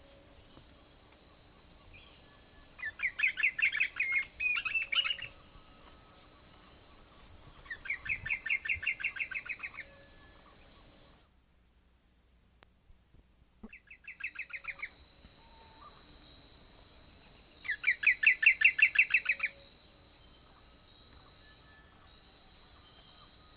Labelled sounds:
Dusky Antbird (Cercomacroides tyrannina)